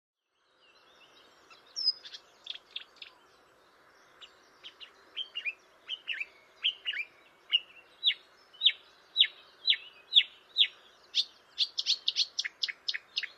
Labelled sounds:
Marsh Warbler (Acrocephalus palustris)
- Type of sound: song
- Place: Moerbeke, Oost-Vlaanderen, Belgium
- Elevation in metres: 10
- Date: 2021-06-09 08:00